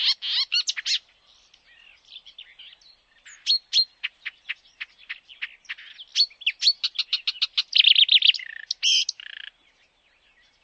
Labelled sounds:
Marsh Warbler (Acrocephalus palustris)